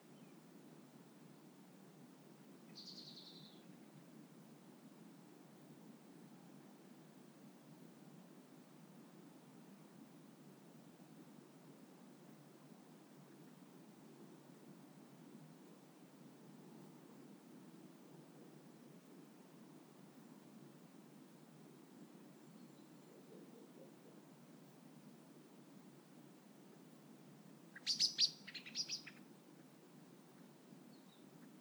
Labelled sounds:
Common Blackbird (Turdus merula)
- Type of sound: call
- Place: Bobingen / Schwettinger -in Bayern, Germany
- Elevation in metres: 516
- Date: 2020-11-01